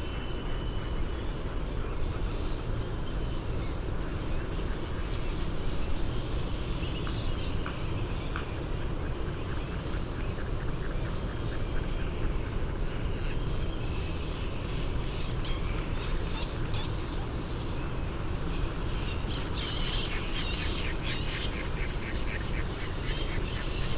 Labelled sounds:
Laysan Albatross (Phoebastria immutabilis)
- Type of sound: call